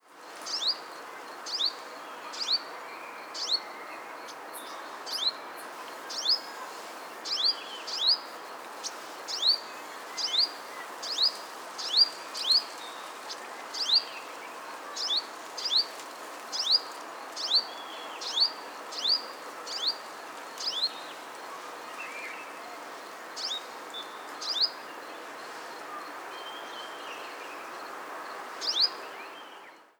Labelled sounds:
Purple Sunbird (Cinnyris asiaticus)
- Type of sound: call
- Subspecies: brevirostris
- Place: Mellat Park, Minab, Hormozgan Province, Iran
- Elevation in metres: 40
- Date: 2019-12-02 15:45